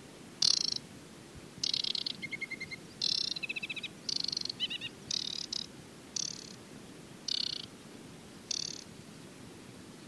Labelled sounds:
Aquatic Warbler (Acrocephalus paludicola)
- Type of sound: song